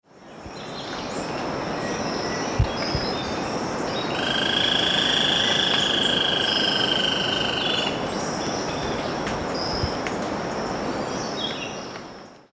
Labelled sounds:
Golden-olive Woodpecker (Colaptes rubiginosus)
- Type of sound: call, trilled call
- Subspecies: rubripileus
- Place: Carchi: Chilma, Ecuador
- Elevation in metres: 1980
- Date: 2002-03-07 07:25